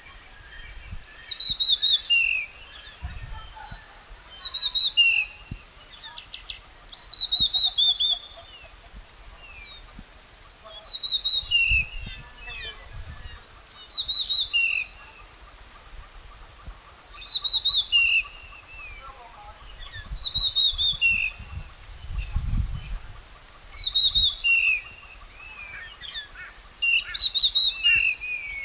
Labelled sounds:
White-browed Scrub Robin (Cercotrichas leucophrys)
- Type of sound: song
- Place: near Mkomazi NP, Tanzania
- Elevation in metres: 1000
- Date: 2019-04-03 07:30